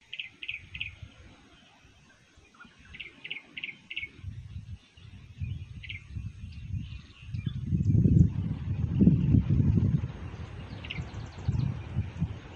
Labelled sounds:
Yellow-breasted Apalis (Apalis flavida)
- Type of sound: song
- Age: adult
- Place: Mandegee farm, oloitoktok, Kenya
- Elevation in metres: 1500
- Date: 2020-11-11 10:27
- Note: bird foraging while moving between branches